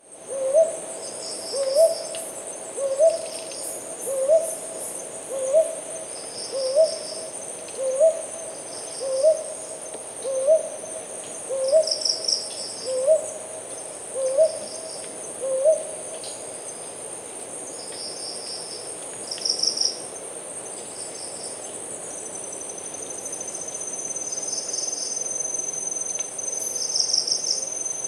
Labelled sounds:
Brown Hawk-Owl (Ninox scutulata)
- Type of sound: song
- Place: Tambon Ko Tarutao, Amphoe Mueang Satun, Chang Wat Satun, Thailand
- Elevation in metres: 30
- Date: 2016-04-18 21:00